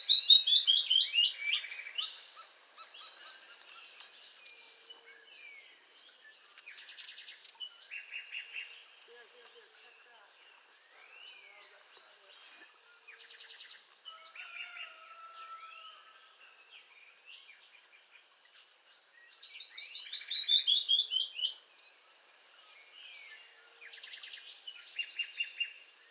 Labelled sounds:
Canyon Wren (Catherpes mexicanus)
- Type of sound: song